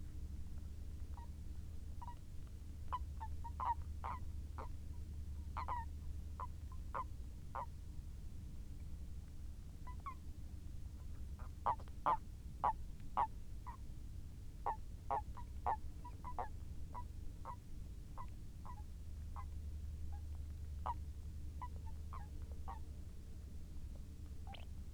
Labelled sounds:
Common Toad (Bufo bufo)
- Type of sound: advertisement call
- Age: adult
- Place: Ryedale District (near Helperthorpe), North Yorkshire, England, United Kingdom
- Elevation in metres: 80
- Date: 2024-03-19 01:08
- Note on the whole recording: Common toad and common frog calls ... from an unattended time edited extended recording ... toads and frogs spawning in a local garden pond